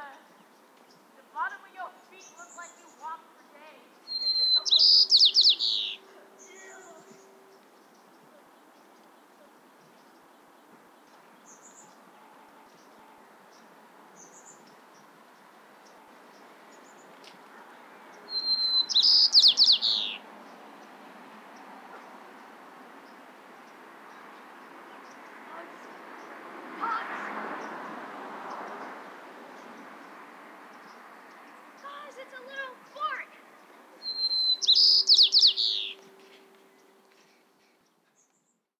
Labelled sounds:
White-crowned Sparrow (Zonotrichia leucophrys)
- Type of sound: song